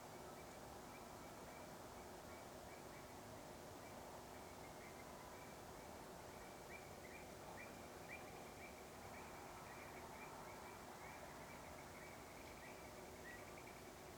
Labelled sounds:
Pied Avocet (Recurvirostra avosetta)
- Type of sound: flight call, nocturnal flight call
- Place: Wijk bij Duurstede, Utrecht, Netherlands
- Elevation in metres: 4
- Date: 2020-03-25 0:33
- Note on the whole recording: Calls of a small flock on nocturnal spring migration. Recorded from backyard. Olympus LS12 with 2 Primo EM172 mics. ID: see e.g. XC543854